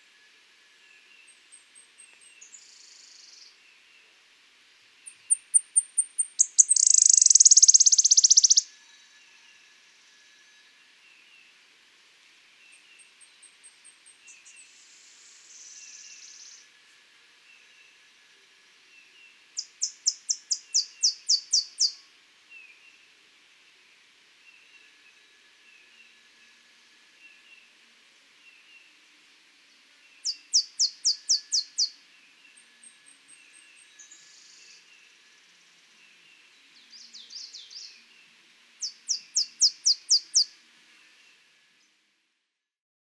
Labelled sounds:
Gansu Leaf Warbler (Phylloscopus kansuensis)